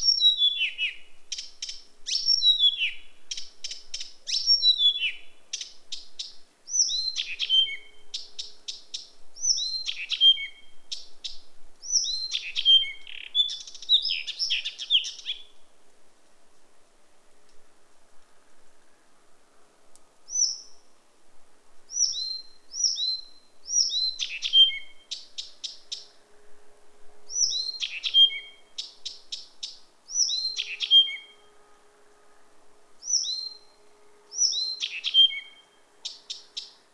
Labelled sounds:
Blyth's Reed Warbler (Acrocephalus dumetorum)